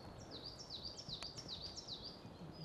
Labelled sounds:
Coal Tit (Periparus ater)
- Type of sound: song
- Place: Myslivka, Dolyns'kyi district, Ivano-Frankivsk Oblast, Ukraine
- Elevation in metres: 1000
- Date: 2023-04-29 10:30